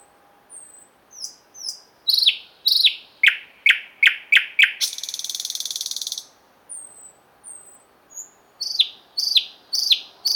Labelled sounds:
Thrush Nightingale (Luscinia luscinia)
- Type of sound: song